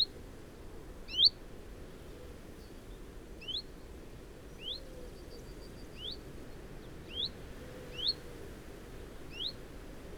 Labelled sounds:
Willow Warbler (Phylloscopus trochilus)